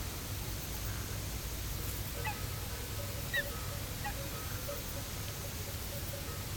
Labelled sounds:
Common Moorhen (Gallinula chloropus)
- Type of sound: nocturnal flight call
- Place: Sare, Pyrénées-Atlantiques, Nouvelle-Aquitaine, France
- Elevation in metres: 440
- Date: 2021-08-24 02:35